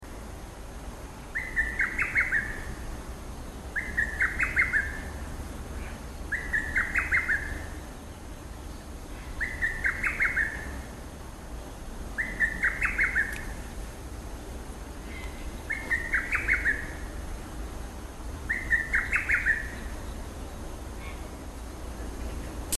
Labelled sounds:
Lesser Cuckoo (Cuculus poliocephalus)
- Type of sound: song
- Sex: male
- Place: Bonggoksa Temple, Geoje-si, Gyeongsangnam-do, South Korea
- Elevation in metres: 100
- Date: 2014-06-06 16:30
- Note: Lesser Cuckoo recorded using LG Optimus smartphone. This bird was singing intermittently near the Bonggoksa temple, on a mountainside dominated by broad-leaf deciduous with some evergreen mixed in. The bird was calling naturally from somewhere in the canopy. A second lesser cuckoo, presumably a female bird, was observed nearby. Conditions were relatively clear skies and warm temperatures, with a light wind coming off the ocean. Presumably the same bird as in XC181335